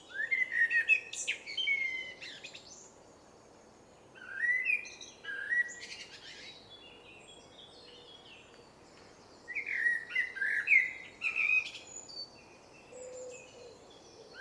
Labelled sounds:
Common Blackbird (Turdus merula)
- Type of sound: song